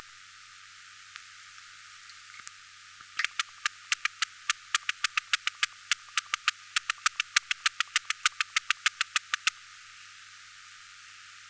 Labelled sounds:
Hvar Saw Bush-cricket (Barbitistes kaltenbachi)
- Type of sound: ? calling song
- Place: Dalmatien, Island of Hvar, Bogomolje (Likova Glava) (16° 59' E, 43° 9' N), coll. M. & K.-G. Heller, location:, Croatia
- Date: 2006-06-01